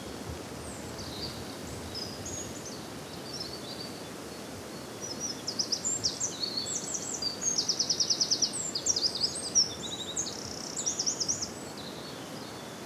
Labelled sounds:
Eurasian Wren (Troglodytes troglodytes)
- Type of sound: song